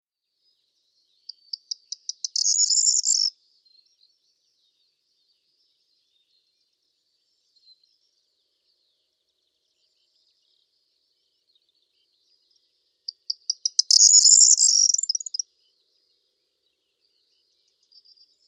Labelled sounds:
Corn Bunting (Emberiza calandra)
- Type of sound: song
- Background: Merel)
- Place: Gingelom, Limburg, Belgium
- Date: 2007-05-26 07:55